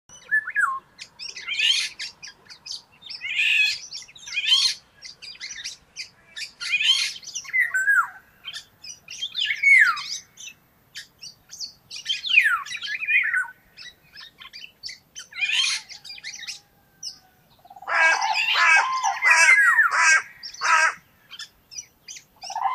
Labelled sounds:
Eurasian Golden Oriole (Oriolus oriolus)
- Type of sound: call, song
- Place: Oder-Spree (near Storkow (Mark)), Brandenburg, Germany
- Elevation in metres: 40
- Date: 2019-07-11 05:31